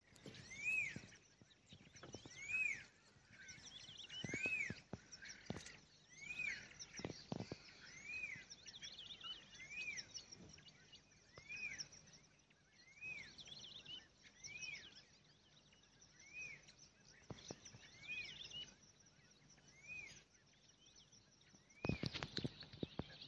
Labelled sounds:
Friedmann's Lark (Mirafra pulpa)
- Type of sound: song
- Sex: male
- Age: adult
- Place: Babu's camp, Mkomazi National park, Tanzania
- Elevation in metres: 800
- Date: 2022-12-26 7:45